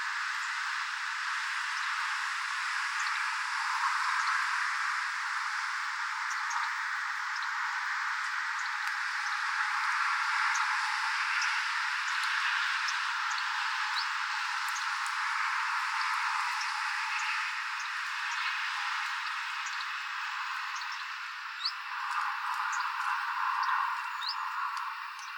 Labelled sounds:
Yellowhammer (Emberiza citrinella)